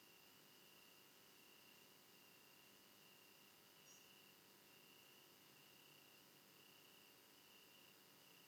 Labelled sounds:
Spotted Flycatcher (Muscicapa striata)
- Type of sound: nocturnal flight call
- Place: El Baix Camp (near Riudecols), Tarragona, Catalunya, Spain
- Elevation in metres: 320
- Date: 2021-07-22 01:00